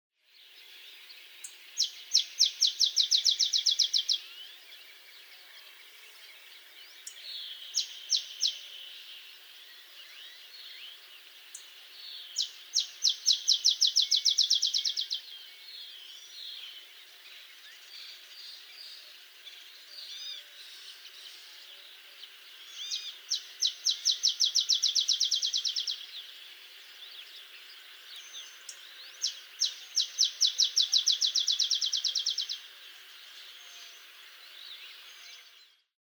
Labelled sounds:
Olive Sparrow (Arremonops rufivirgatus)
- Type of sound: call, song
- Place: Salineno, Starr Co., TX, United States
- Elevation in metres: 60
- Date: 2011-06-23 08:05